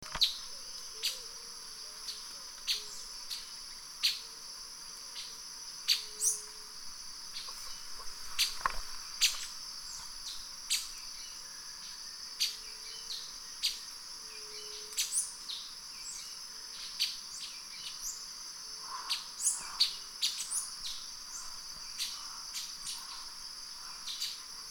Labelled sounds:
Silver-beaked Tanager (Ramphocelus carbo)
- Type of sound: call
- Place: Anhembi, São Paulo, Brazil
- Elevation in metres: 460
- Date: 2016-12-14 06:00
- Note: FCF01879 - Fonoteca Casa da Floresta